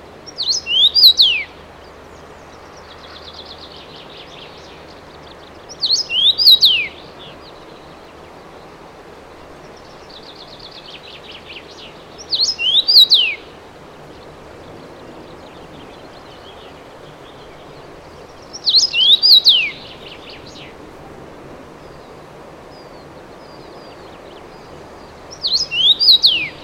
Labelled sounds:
Common Rosefinch (Carpodacus erythrinus)
- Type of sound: song